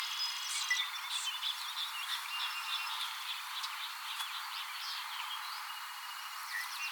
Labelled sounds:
Virginia Rail (Rallus limicola)
- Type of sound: call
- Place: Hawk Rise Sanctuary (near Linden), Union County, New Jersey, United States
- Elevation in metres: 0
- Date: 2022-06-01 07:30